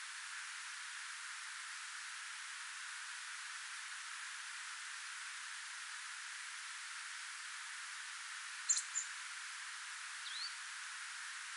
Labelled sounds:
Coal Tit (Periparus ater)
- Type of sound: call